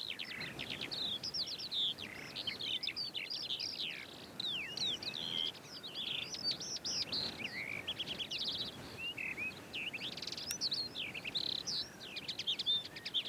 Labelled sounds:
Calandra Lark (Melanocorypha calandra)